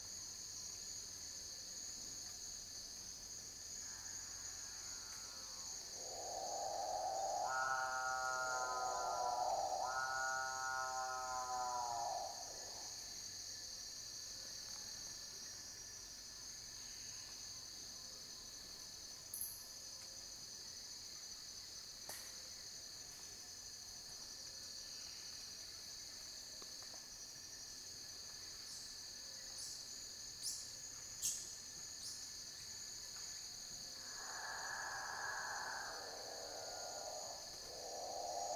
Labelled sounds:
Capuchinbird (Perissocephalus tricolor)
- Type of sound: song
- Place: Saul, St Laurent Du Maroni, French Guiana
- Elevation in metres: 210
- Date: 2012-09-14 08:05
- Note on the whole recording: Distance to mic. 60m. Natural vocalisations of at least three birds from group of 6+ at 'lek', very near start of Sentier La Fumee